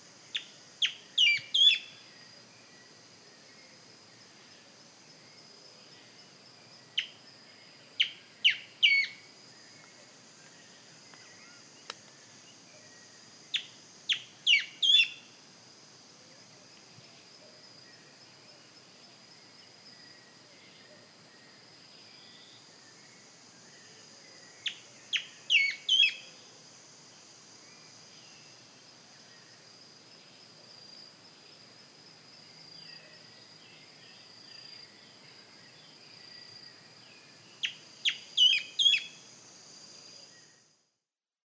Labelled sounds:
Serra do Mar Tyrant-Manakin (Neopelma chrysolophum)
- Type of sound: song